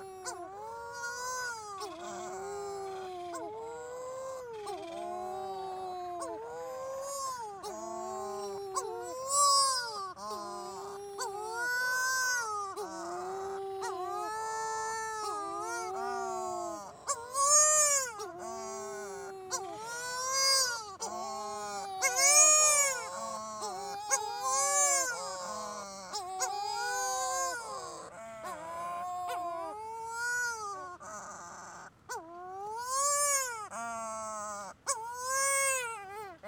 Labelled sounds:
Wedge-tailed Shearwater (Ardenna pacifica)
- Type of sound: call